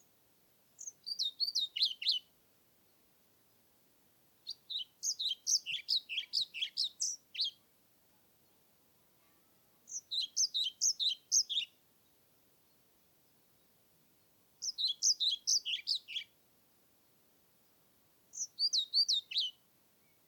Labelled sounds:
European Pied Flycatcher (Ficedula hypoleuca)
- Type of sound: song